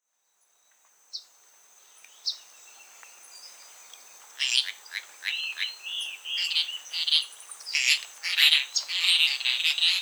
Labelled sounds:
Masked Tityra (Tityra semifasciata)
- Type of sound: song
- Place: Teribe River, Charagre, Panama
- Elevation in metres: 30
- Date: 2023-12-12 09:28